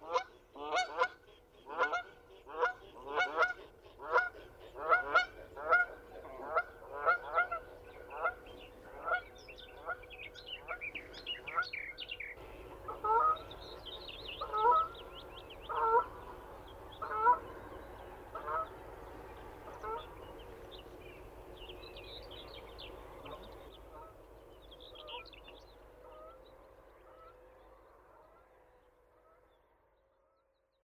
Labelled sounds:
Canada Goose (Branta canadensis)
- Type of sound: flight call